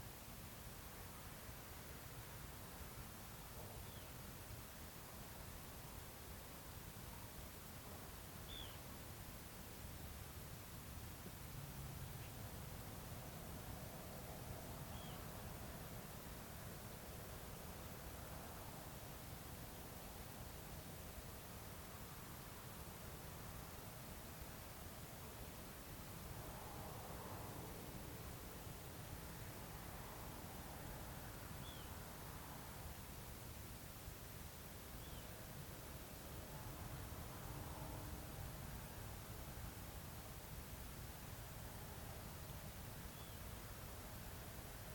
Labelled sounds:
Arctic Tern (Sterna paradisaea)
- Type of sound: nocturnal flight call
- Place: Great Britain (near North Queensferry), Fife, Scotland, United Kingdom
- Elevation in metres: 60
- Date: 2020-08-08 03:04